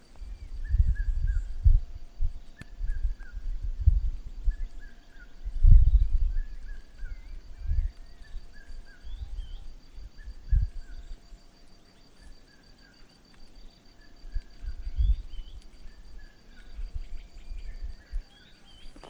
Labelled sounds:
Red-chested Cuckoo (Cuculus solitarius)
- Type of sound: call, song
- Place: Kolwezi, Katanga, Congo (Democratic Republic)
- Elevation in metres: 1300
- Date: 2017-11-11 09:30
- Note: Common bird here, often heard, less often seen